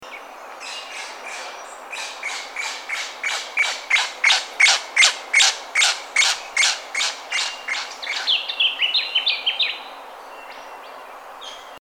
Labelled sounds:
Crimson Rosella (Platycercus elegans)
- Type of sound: flight call
- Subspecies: elegans
- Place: Yea Wetlands, Victoria, Australia
- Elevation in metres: 170
- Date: 2015-10-13 12:34